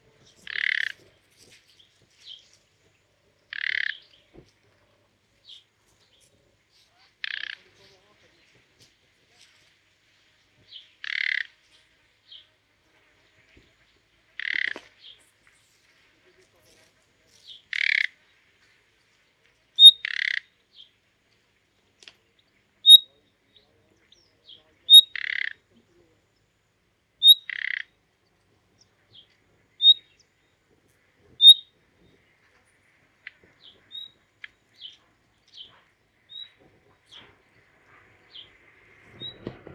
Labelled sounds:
Common Nightingale (Luscinia megarhynchos)
- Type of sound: alarm call, call, grating call
- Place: Saint-Gilles, Gard, Occitanie, France
- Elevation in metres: 10
- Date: 2017-07-22 09:00